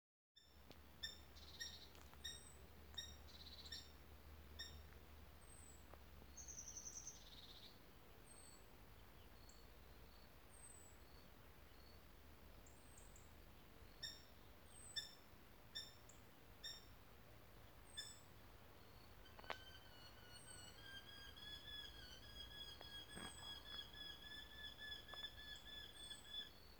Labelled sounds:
Eurasian Hobby (Falco subbuteo)
- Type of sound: call, song
- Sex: male
- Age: adult
- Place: Chorges, Hautes-Alpes, Provence-Alpes-Côte d'Azur, France
- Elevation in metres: 1000
- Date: 2020-05-20 09:30